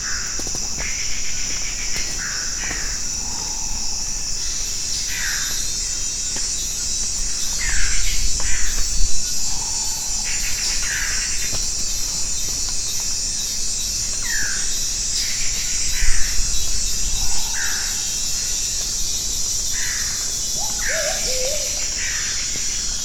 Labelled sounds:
Black Antbird (Cercomacroides serva)
- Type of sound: call